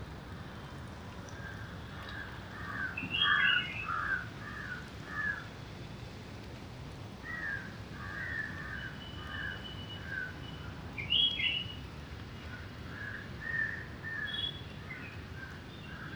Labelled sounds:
Red-whiskered Bulbul (Pycnonotus jocosus)
- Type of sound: call
- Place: Indian Institute of Technology Bombay, Mumbai Suburban, Maharashtra, India
- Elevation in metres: 50
- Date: 2020-08-21 16:30